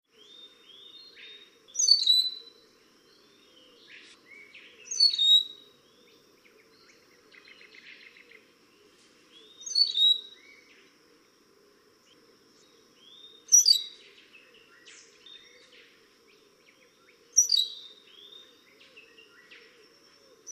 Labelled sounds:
Striated Starling (Aplonis striata)
- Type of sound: call, song
- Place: Ouvea, New Caledonia, France
- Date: 2009-06-30